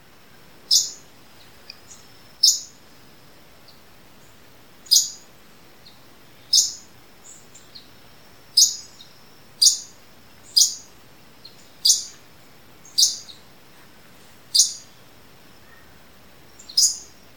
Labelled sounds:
Yellow-lored Tody-Flycatcher (Todirostrum poliocephalum)
- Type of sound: call
- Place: Laurentino, Santa Catarina, Brazil
- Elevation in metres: 700
- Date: 2022-04-22 17:30